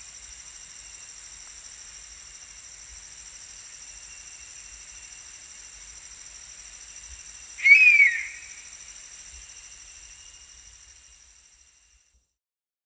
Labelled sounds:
Crested Serpent Eagle (Spilornis cheela)
- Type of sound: call